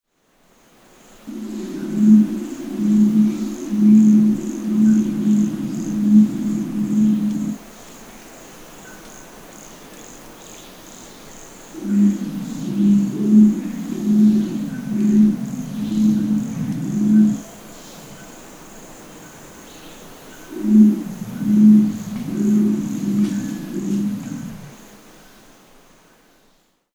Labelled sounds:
Red-ruffed Fruitcrow (Pyroderus scutatus)
- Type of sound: canto
- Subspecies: scutatus
- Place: Parque Estadual de Intervales, Brazil
- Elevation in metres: 950
- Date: 2018-01-26 09:55